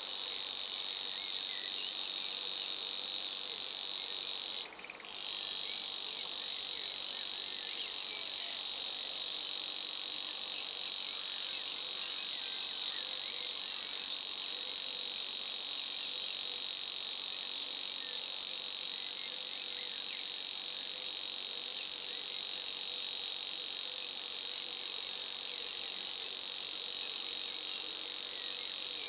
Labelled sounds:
Savi's Warbler (Locustella luscinioides)